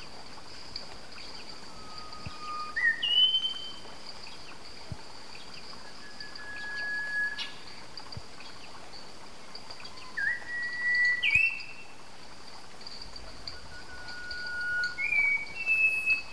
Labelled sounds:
Bougainville Bush Warbler (Horornis haddeni)
- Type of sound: song